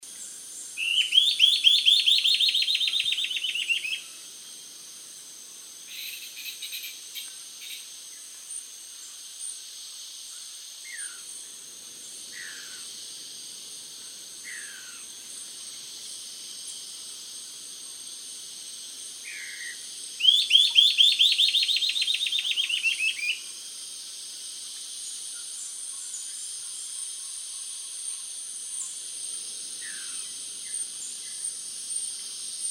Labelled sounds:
Bicolored Antbird (Gymnopithys bicolor)
- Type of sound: call, song
- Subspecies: daguae
- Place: Utria NP (Cocalito trail), Colombia
- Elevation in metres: 70
- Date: 2014-03-07